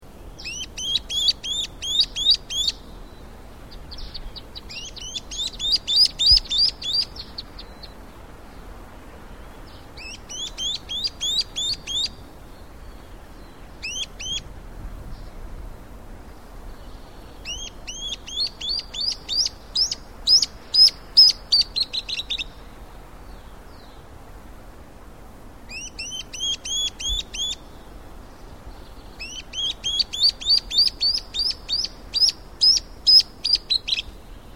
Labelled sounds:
Rock Earthcreeper (Ochetorhynchus andaecola)
- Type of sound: call
- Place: Río Alizos, Tariquia, Tarija, Bolivia
- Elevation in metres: 2600
- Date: 1992-10-16 5:30